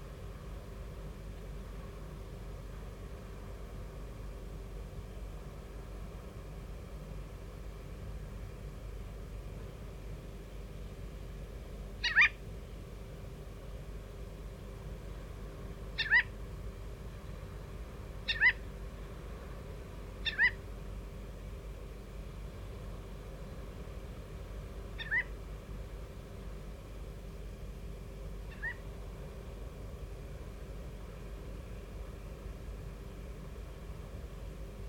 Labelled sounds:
Gull-billed Tern (Gelochelidon nilotica)
- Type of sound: nocturnal flight call